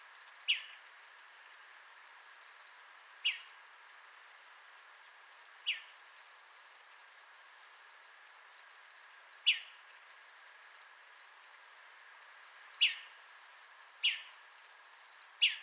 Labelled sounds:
Western Bluebird (Sialia mexicana)
- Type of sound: song